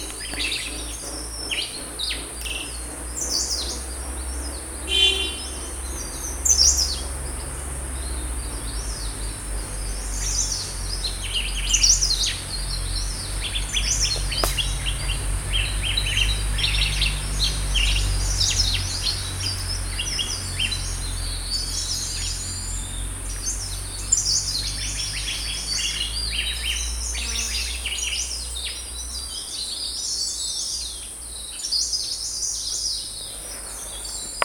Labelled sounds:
White-bellied Fantail (Rhipidura euryura)
- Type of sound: song
- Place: ijen east java, Indonesia
- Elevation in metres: 1400
- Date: 2017-09-07 09:30